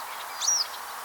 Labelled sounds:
Western Yellow Wagtail (Motacilla flava)
- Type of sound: call
- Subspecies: flavissima
- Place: Noyelles-sur-Mer, Somme, Nord-Pas-de-Calais Picardie, France
- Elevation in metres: 0
- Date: 2022-06-04 12:00